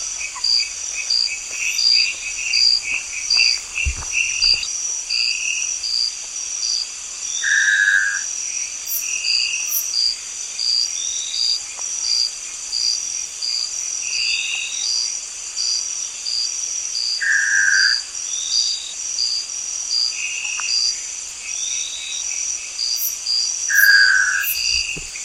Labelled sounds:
Blyth's Frogmouth (Batrachostomus affinis)